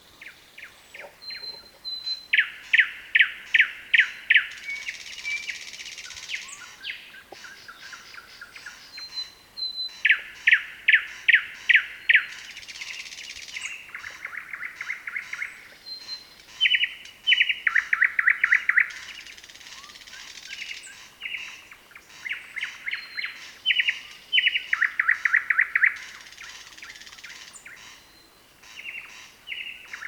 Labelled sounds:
Thrush Nightingale (Luscinia luscinia)
- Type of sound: song
- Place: Nemunas Delta area, Lithuania
- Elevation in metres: 0
- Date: 2015-05-20 02:02
- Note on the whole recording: long recording (8:45 min) of male singing at night without break, in background two more males and two corncrakes